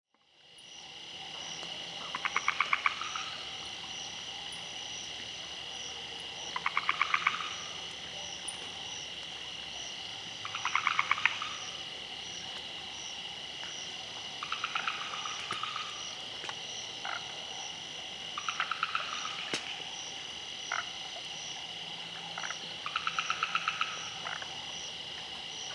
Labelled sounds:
Common Skittering Frog (Euphlyctis cyanophlyctis)
- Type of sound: advertisement call
- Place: Bardiya National Park (near Sivapur), Bardiya, Lumbini Province, Nepal
- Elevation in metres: 200
- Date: 2023-02-26 23:30